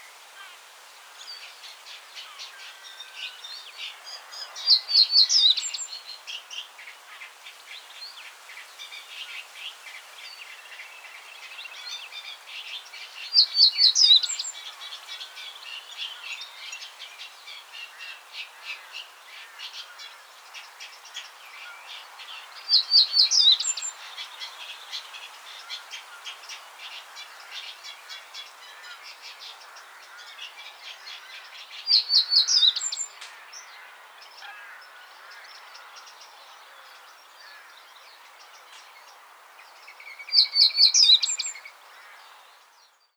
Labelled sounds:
Common Reed Bunting (Emberiza schoeniclus)
- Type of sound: song